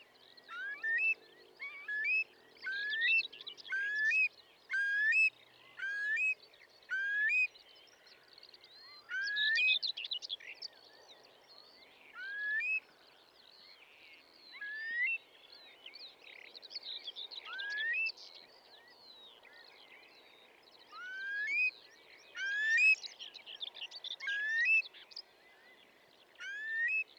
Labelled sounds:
Eurasian Curlew (Numenius arquata)
- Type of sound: call